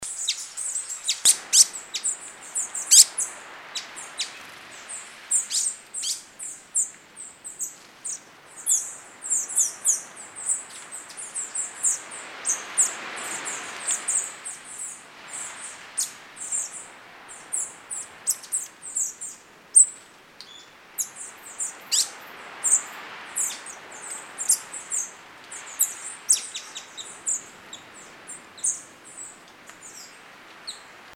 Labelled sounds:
Green-headed Tanager (Tangara seledon)
- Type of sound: call
- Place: Ubatuba, SP. Praia Vermelha do Sul, Brazil
- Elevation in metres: 10
- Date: 2000-08-14 11:53
- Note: Well wooded residencial condominium beside the sea - several birds at feeder